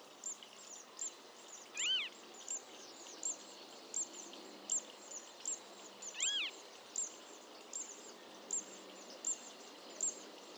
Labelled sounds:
Western Marsh Harrier (Circus aeruginosus)
- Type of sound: song